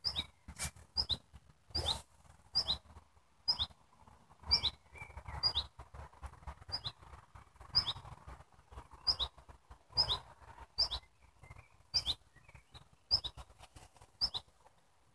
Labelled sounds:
Common Chiffchaff (Phylloscopus collybita)
- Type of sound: call
- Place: Saint-Laurent-du-Pont, Isère, Auvergne Rhône-Alpes, France
- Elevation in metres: 400
- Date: 2016-05-14 17:00
- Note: rather large WW/chiffchaff with general brown-grey uniform tone. very slight marking on the white-brownish chest. quite visible supercilium. very active. Overall visually very similar to northen WW